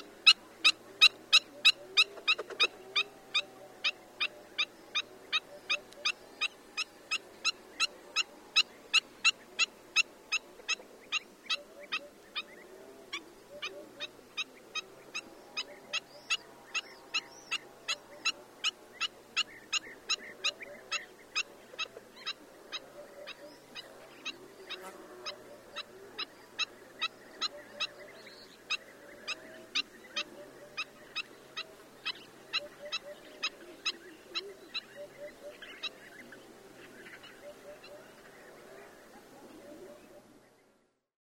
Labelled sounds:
Black-winged Stilt (Himantopus himantopus)
- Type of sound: call